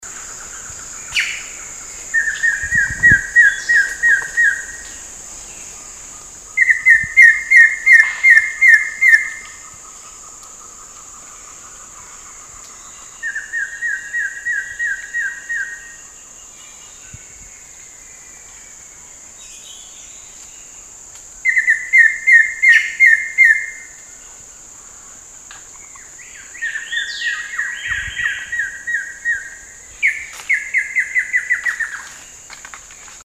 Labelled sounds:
Goeldi's Antbird (Percnostola goeldii)
- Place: Manu Wildlife Centre, Madre de Dios, Peru
- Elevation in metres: 300
- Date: 2008-07-11 10:00